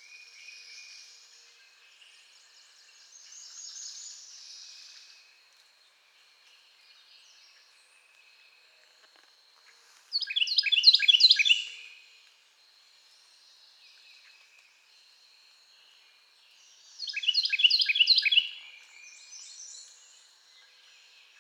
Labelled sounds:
Carolina Wren (Thryothorus ludovicianus)
- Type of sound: song